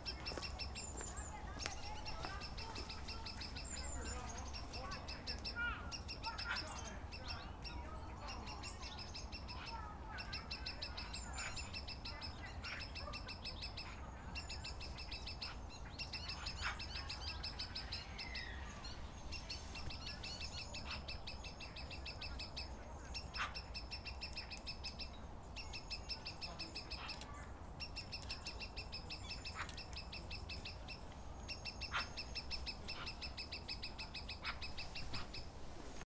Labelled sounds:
Chinese Nuthatch (Sitta villosa)